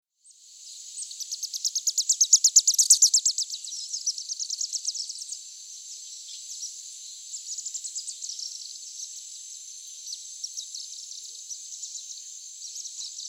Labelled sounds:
Costa Rican Swift (Chaetura fumosa)
- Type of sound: call
- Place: Esquinas lodge, Piedras Blancas NP, Puntarenas, Costa Rica
- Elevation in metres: 100
- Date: 2010-03-19 16:40